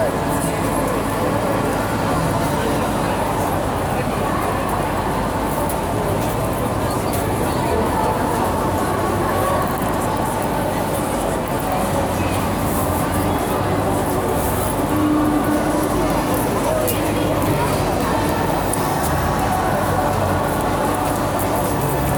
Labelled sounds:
Silver Gull (Chroicocephalus novaehollandiae)
- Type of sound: call